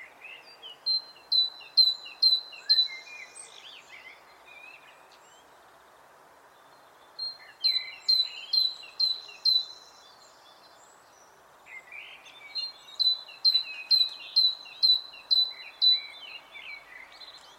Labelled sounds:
Great Tit (Parus major)